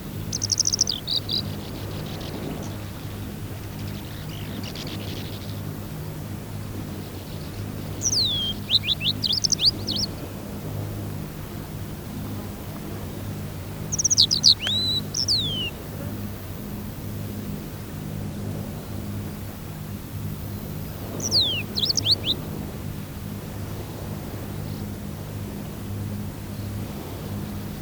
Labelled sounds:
Eurasian Skylark (Alauda arvensis)
- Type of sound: song, subsong
- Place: Gedser Odde, Gedser Point, most southern point of Scandinavia, Denmark
- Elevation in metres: 8
- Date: 2014-07-06 12:09
- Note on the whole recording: Singing from ground. Seems to be a subsong. Boat and ships in the distance